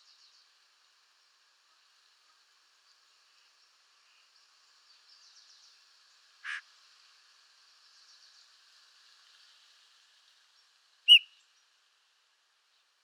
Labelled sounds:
Yellow-breasted Chat (Icteria virens)
- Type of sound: song